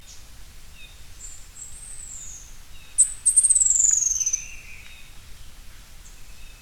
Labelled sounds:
Handsome Flycatcher (Nephelomyias pulcher)
- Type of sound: song
- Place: San Isidro lodge, Napo, Ecuador
- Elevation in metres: 1800
- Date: 2006-02-21 09:00
- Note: (Archiv. tape 194 side A track 28 seq. B)